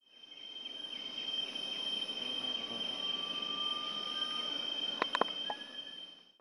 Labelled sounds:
Garnet Pitta (Erythropitta granatina)
- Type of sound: call
- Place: Seribu Riam, Murung Raya, Central Kalimantan, Indonesia
- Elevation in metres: 850
- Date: 2014-03-26 16:00